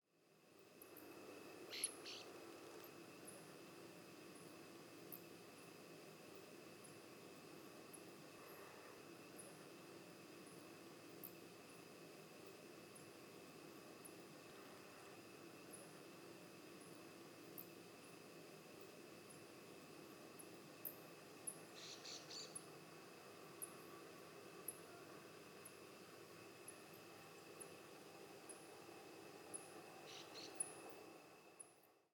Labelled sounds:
Ring Ouzel (Turdus torquatus)
- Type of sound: nocturnal flight call
- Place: El Baix Camp (near Riudecols), Tarragona, Catalunya, Spain
- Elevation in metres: 320
- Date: 2022-10-11 04:00